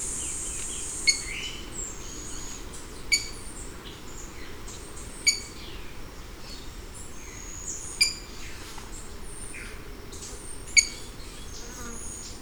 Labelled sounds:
White-bellied Tody-Tyrant (Hemitriccus griseipectus)
- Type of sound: call